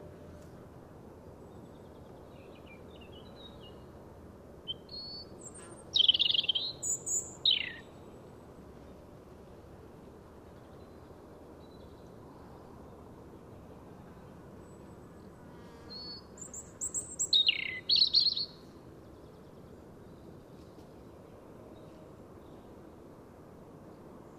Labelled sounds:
European Robin (Erithacus rubecula)
- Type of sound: song